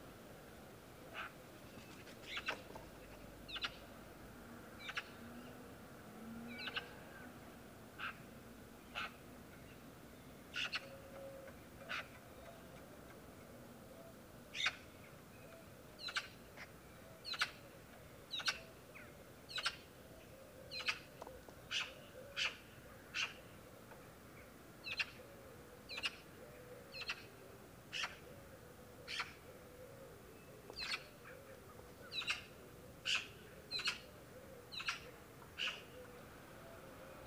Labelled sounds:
Eurasian Magpie (Pica pica)
- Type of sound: call
- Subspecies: pica
- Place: IJsselstein, IJsselstein, Utrecht, Netherlands
- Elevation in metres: 0
- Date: 2020-06-04 06:45